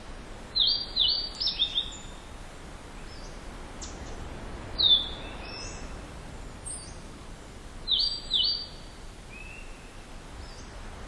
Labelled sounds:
Sooty Fox Sparrow (Passerella unalaschcensis)
- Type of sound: song